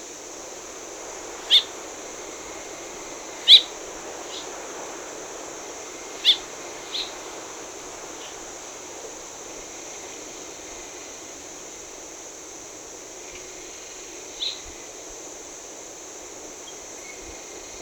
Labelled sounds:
White-breasted Woodswallow (Artamus leucorynchus)
- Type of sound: call